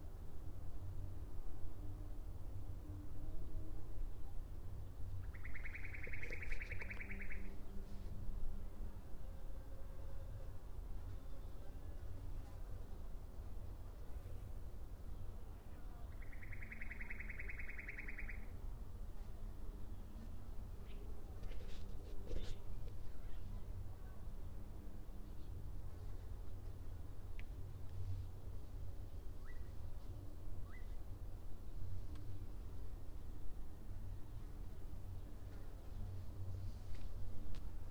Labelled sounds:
Eastern Rock Nuthatch (Sitta tephronota)
- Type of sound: call